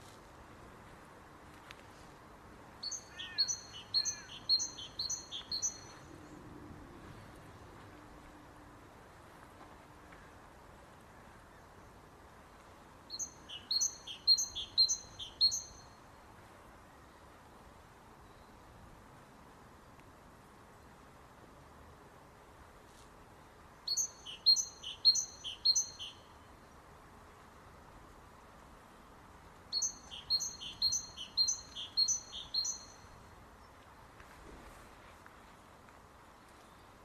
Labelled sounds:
Great Tit (Parus major)
- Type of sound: song